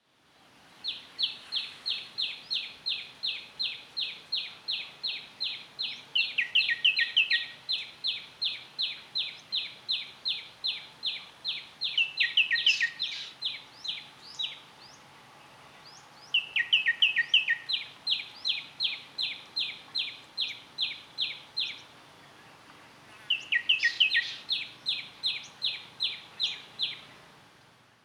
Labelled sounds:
Common Tailorbird (Orthotomus sutorius)
- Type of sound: song
- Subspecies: maculicollis
- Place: Nong Pen (north), Vientiane Prefecture, Laos
- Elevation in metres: 180
- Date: 2024-03-14 07:30
- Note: Pin-striped Tit-Babbler singing quite prominently nearby